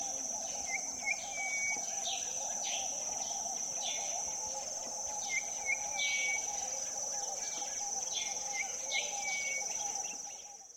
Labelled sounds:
Orange-breasted Bushshrike (Chlorophoneus sulfureopectus)
- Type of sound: song
- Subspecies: sulfureopectus
- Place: Foret classée des Deux Balé, Burkina Faso
- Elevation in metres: 260
- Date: 2017-10-20 08:00
- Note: Coming from bushes along the Mouhoun river